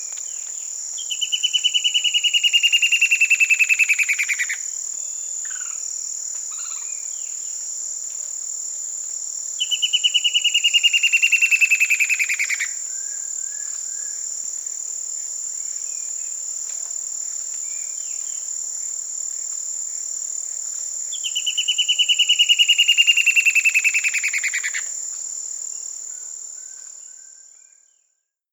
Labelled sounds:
White-browed Antbird (Myrmoborus leucophrys)
- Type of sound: song
- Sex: male
- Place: Reserva Natural Palmarí, Rio Javarí, AM, Brazil
- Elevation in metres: 80
- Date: 2018-09-16 09:30